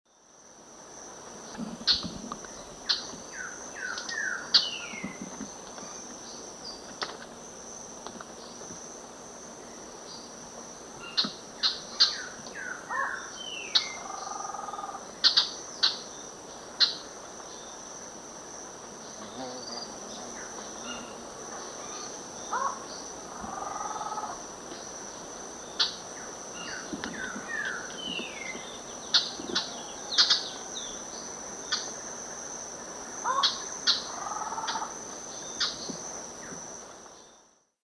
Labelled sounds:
Lesser Hornero (Furnarius minor)
- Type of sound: call
- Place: Orellana: river island at Añangu, Ecuador
- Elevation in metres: 220